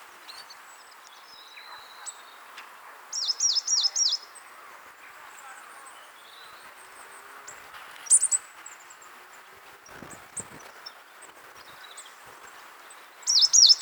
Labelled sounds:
Coal Tit (Periparus ater)